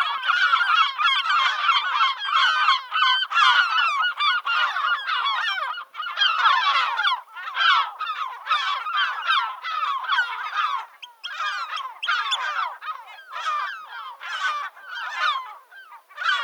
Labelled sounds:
European Herring Gull (Larus argentatus)